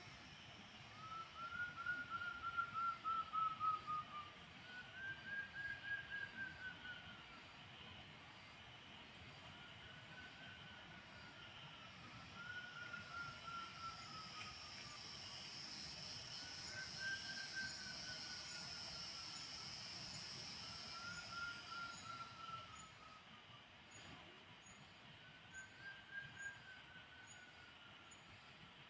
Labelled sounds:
Plumbeous Antvireo (Dysithamnus plumbeus)
- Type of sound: song
- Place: PE Rio Doce, Marliéria, Minas Gerais, Brazil
- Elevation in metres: 550
- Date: 2024-02-17 10:00